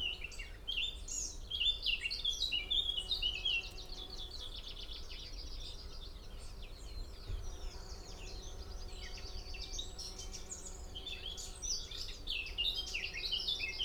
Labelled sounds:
Eurasian Blackcap (Sylvia atricapilla)
- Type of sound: song